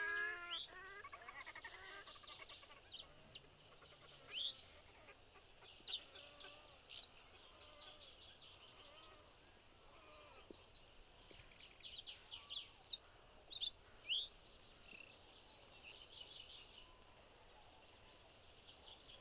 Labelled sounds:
Red-necked Grebe (Podiceps grisegena)